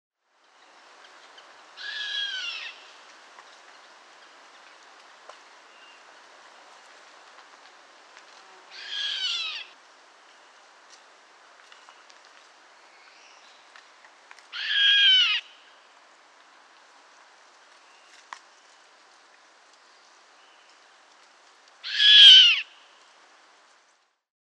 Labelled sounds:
Chimango Caracara (Milvago chimango)
- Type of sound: call
- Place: PN Puyehue-Aguas Calientes, X Región, Chile
- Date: 2018-12-03 12:30